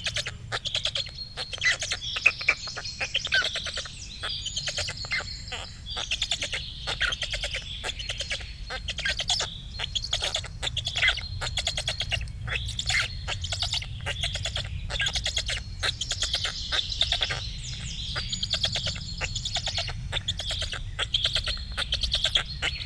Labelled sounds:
Black Stork (Ciconia nigra)